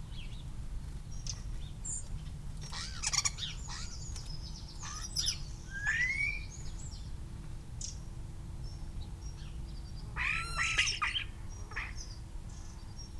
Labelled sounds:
Common Starling (Sturnus vulgaris)